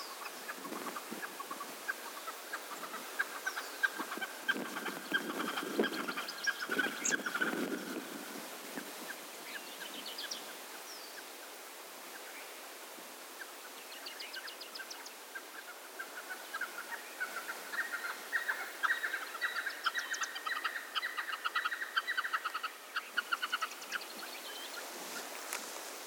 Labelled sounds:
Philby's Partridge (Alectoris philbyi)
- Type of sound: call